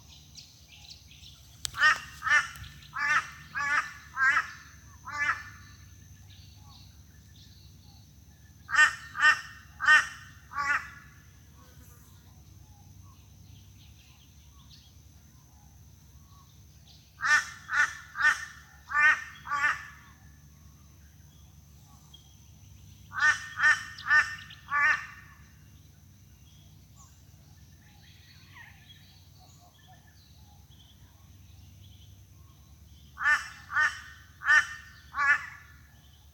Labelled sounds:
Torresian Crow (Corvus orru)